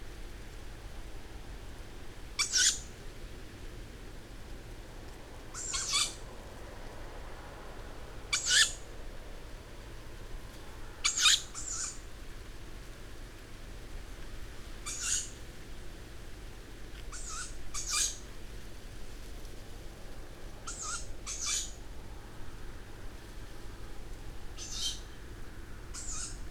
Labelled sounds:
Tawny Owl (Strix aluco)
- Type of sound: call